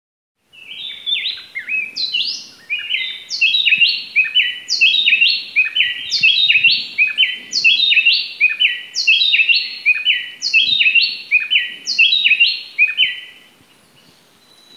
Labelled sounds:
Grey-breasted Wood Wren (Henicorhina leucophrys)
- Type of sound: song
- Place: Bosque nublado de Amaru, Huancavelica, Peru
- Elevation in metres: 2500
- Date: 2021-08-14 11:30